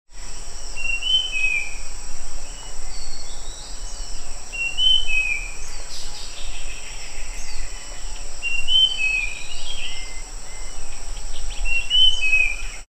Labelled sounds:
Puff-throated Babbler (Pellorneum ruficeps)
- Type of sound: call
- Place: Mile 57 A transect, Tenasserim, Myanmar
- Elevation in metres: 190
- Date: 2006-10-17 08:19